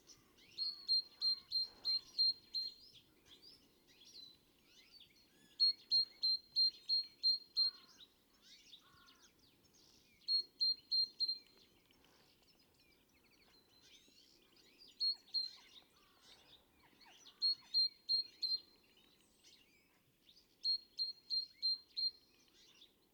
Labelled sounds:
Great Tit (Parus major)
- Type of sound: song
- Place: Helgøya, Ringsaker, Hedmark, Norway
- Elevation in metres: 280
- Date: 2023-03-11 12:44